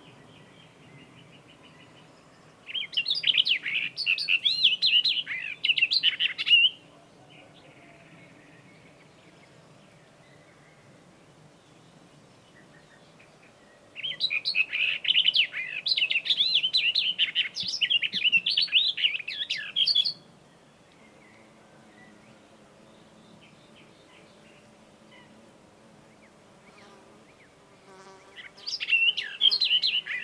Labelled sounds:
Barred Warbler (Curruca nisoria)
- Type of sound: song